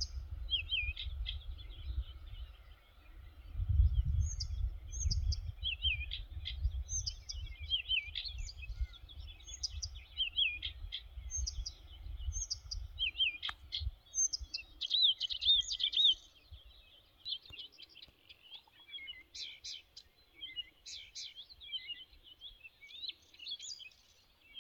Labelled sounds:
Blyth's Reed Warbler (Acrocephalus dumetorum)
- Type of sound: song